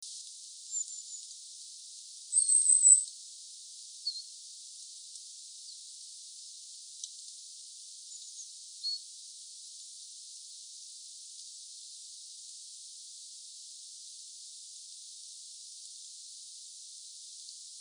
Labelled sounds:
Goldcrest (Regulus regulus)
- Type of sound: call
- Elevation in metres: 500
- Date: 2016-10-28 11:00